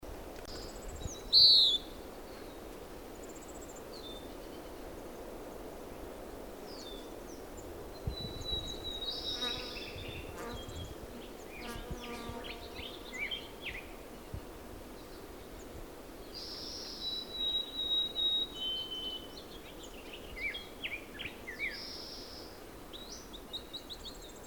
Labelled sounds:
Western Wood Pewee (Contopus sordidulus)
- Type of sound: call
- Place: Los Manzanos, Sierra San Pedro Martir, Baja California, Mexico
- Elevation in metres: 1700
- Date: 2006-05-08
- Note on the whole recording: 2nd cut; twitter at :24, :47 plus three regular calls